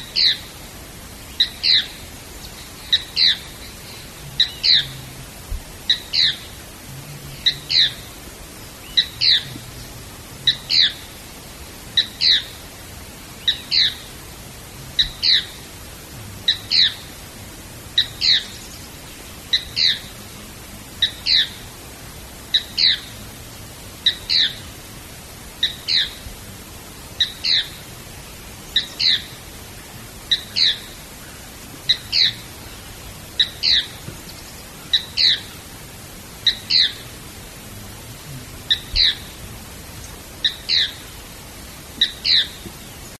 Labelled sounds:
White-browed Tapaculo (Scytalopus superciliaris)
- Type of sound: song